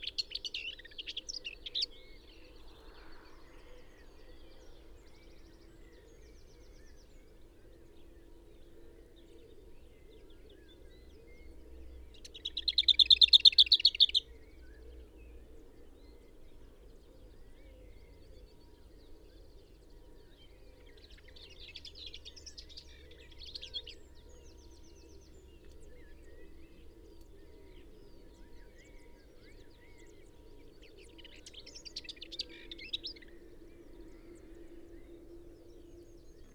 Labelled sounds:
Lesser Whitethroat (Curruca curruca)
- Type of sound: song